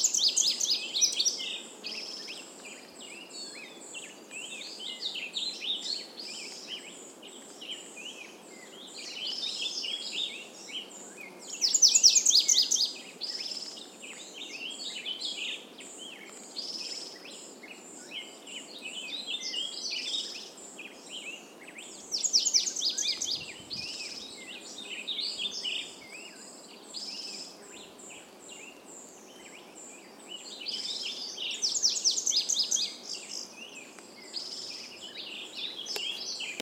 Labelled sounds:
Lazuli Bunting (Passerina amoena)
- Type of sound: song